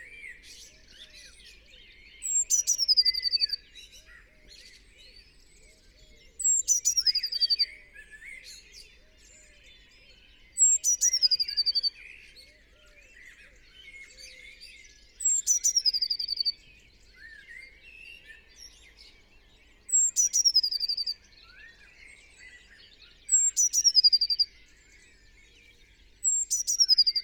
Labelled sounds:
Eurasian Blue Tit (Cyanistes caeruleus)
- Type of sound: song